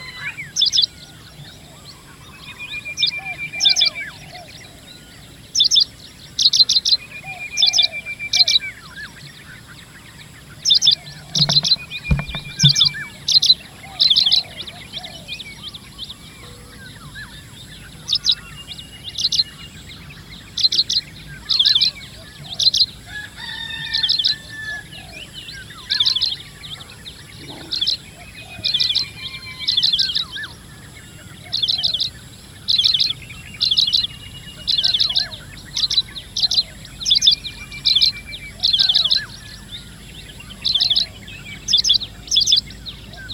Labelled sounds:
Paddyfield Pipit (Anthus rufulus)
- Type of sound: call